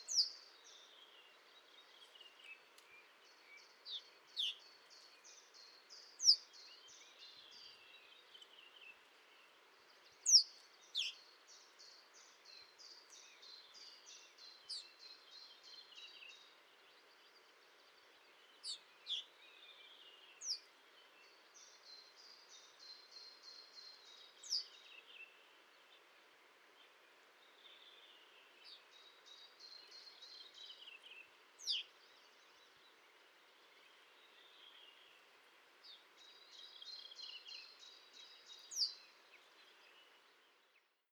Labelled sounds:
Common Reed Bunting (Emberiza schoeniclus)
- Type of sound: call